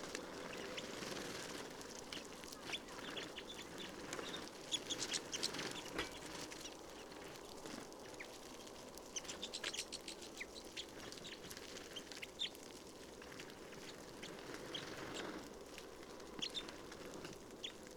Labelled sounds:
Red Crossbill (Loxia curvirostra)
- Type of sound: call